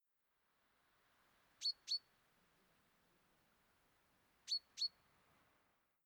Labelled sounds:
Common Chaffinch (Fringilla coelebs)
- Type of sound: call, flight call
- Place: Kalana, Hiiumaa vald, Hiiu maakond, Estonia
- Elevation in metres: 0
- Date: 2019-04-30 08:00
- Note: Stationary bird in the bush. Pink-calls